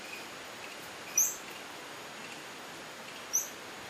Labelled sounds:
Rufous-breasted Hermit (Glaucis hirsutus)
- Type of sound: call
- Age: adult
- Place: Taquaral de Goiás, Taquaral de Goiás, Goiás, Brazil
- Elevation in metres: 750
- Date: 2022-04-14 9:30